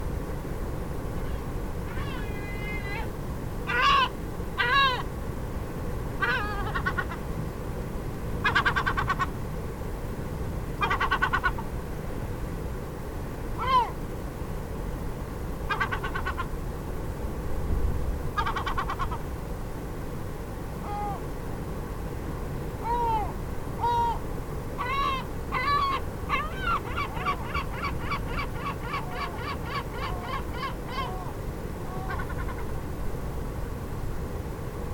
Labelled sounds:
European Herring Gull (Larus argentatus)
- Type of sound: call
- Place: Skellig Michael, County Kerry, Ireland
- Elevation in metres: 100
- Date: 2021-07-29 07:00